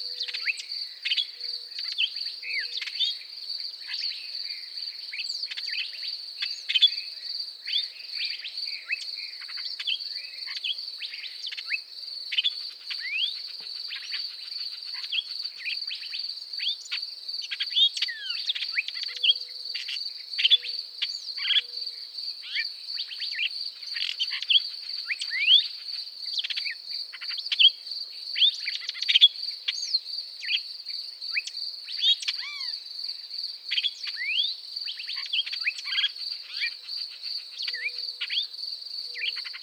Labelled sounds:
Hooded Oriole (Icterus cucullatus)
- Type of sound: dawn song